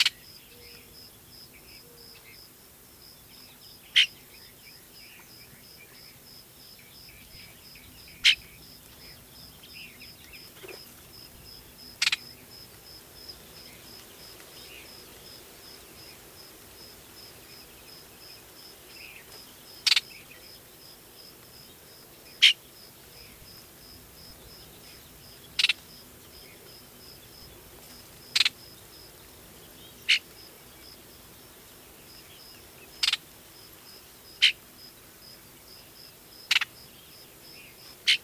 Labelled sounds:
Hooded Oriole (Icterus cucullatus)
- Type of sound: call